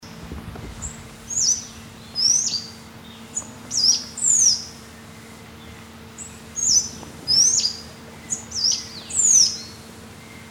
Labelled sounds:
White-naped Brushfinch (Atlapetes albinucha)
- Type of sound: song
- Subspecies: gutturalis
- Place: Tolima: 3 km W Roncesvalles, Colombia
- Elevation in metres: 2800
- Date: 2001-03-06 06:20
- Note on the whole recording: Tape ref. B 330-354